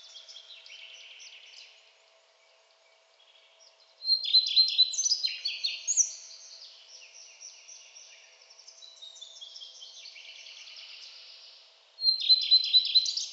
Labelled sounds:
Common Redstart (Phoenicurus phoenicurus)
- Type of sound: song